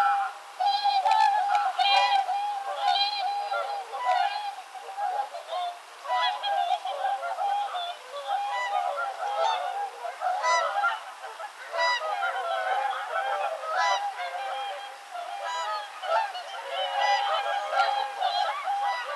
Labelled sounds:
Whooper Swan (Cygnus cygnus)